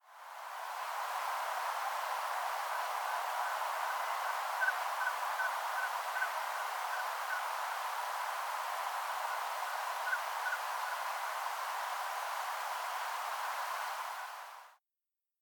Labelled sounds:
Common Scoter (Melanitta nigra)
- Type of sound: nocturnal flight call
- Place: Stockholm, Stockholm Municipality, Stockholms län, Sweden
- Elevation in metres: 40
- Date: 2020-08-13 02:30